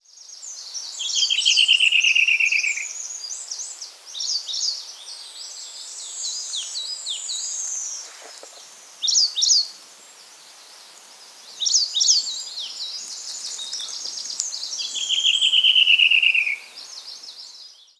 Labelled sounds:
Red-flanked Bluetail (Tarsiger cyanurus)
- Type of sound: song
- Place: 东灵山, Beijing, China
- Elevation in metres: 2100
- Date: 2023-05-28 12:31
- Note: different individual from XC805244 and XC805246. male in female plumige too